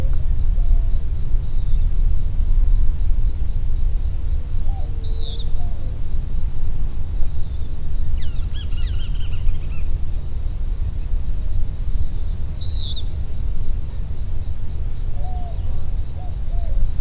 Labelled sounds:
Western Wood Pewee (Contopus sordidulus)
- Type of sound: song
- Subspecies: sordidulus
- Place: Monte Alban, Oaxaca, Mexico
- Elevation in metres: 1900
- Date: 2007-05-24 08:00